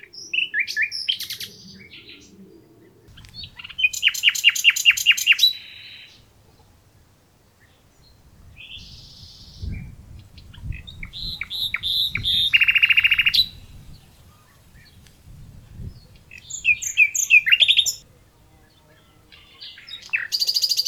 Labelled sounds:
Common Nightingale (Luscinia megarhynchos)
- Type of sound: song